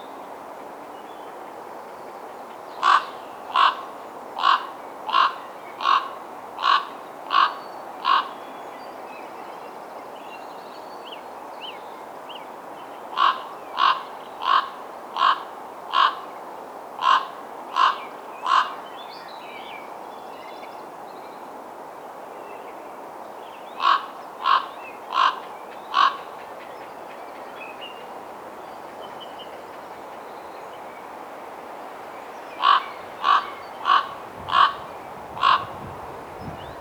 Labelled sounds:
Northern Raven (Corvus corax)
- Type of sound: call